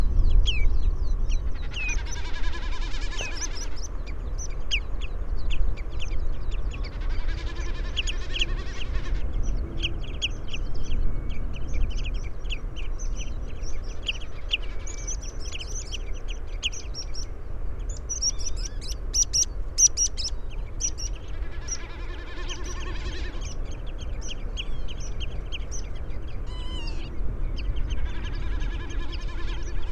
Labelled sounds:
Common Snipe (Gallinago gallinago)
- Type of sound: song
- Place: Tory Island, County Donegal, County Donegal, Ireland
- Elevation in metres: 10
- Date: 2021-06-05 13:00